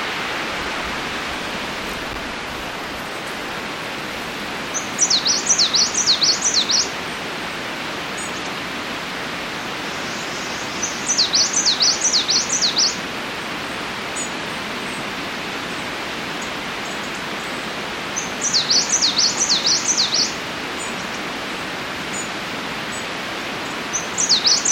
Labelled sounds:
Blyth's Leaf Warbler (Phylloscopus reguloides)
- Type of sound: song